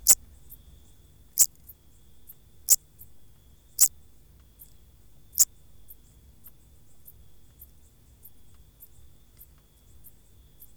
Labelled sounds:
Epirus Marbled Bush-cricket (Eupholidoptera epirotica)
- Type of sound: calling song